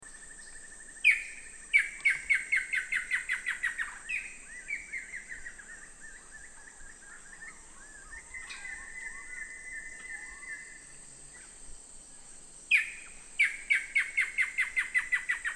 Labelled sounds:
White-lined Antbird (Myrmoborus lophotes)
- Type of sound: song
- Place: Parque estadual Chandless, State of Acre, Brazil
- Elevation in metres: 180
- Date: 2019-05-06 09:00